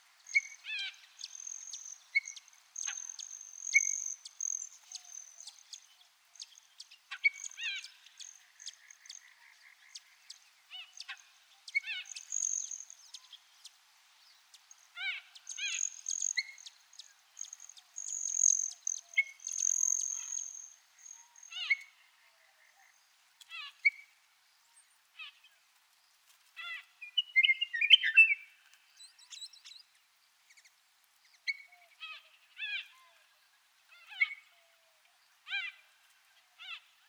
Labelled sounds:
Scott's Oriole (Icterus parisorum)